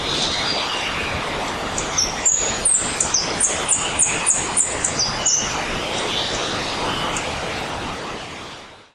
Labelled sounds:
Black-belted Flowerpecker (Dicaeum haematostictum)
- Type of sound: song
- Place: Mount Kanlaon, Negros, Philippines
- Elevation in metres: 300
- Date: 2012-03-15